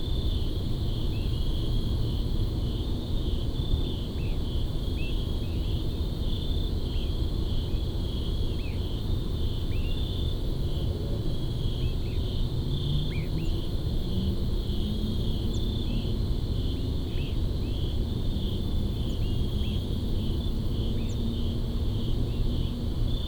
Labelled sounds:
Swainson's Thrush (Catharus ustulatus)
- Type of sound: nocturnal flight call
- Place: Elkins Park, PA, United States
- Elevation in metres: 60
- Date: 2023-09-22 01:16